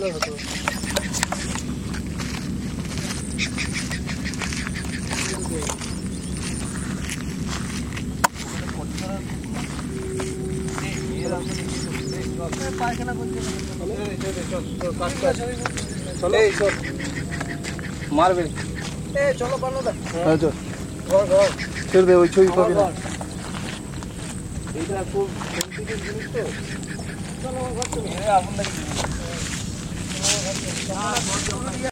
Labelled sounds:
Stork-billed Kingfisher (Pelargopsis capensis)
- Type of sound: call
- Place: Andal, Bardhaman, West Bengal, India
- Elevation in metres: 90
- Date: 2014-07-12 17:49